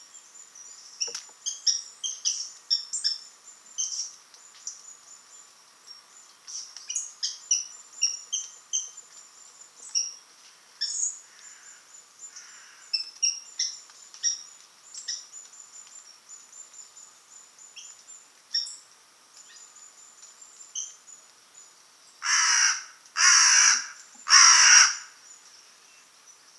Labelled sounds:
Water Rail (Rallus aquaticus)